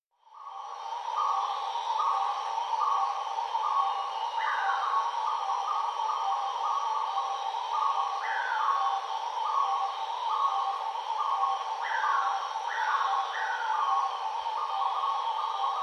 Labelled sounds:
Starred Wood Quail (Odontophorus stellatus)
- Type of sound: song
- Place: Pantiacolla Lodge, Madre de Dios, Peru
- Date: 2009-07-26 18:00
- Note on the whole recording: ID certainty 100%. (Archiv. tape 545 side A track 18 seq. A)